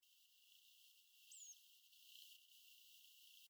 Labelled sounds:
Red-throated Pipit (Anthus cervinus)
- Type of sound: flight call
- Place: Osudden, Värnamo Municipality, Jönköpings län, Sweden
- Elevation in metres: 140
- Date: 2023-09-17 11:00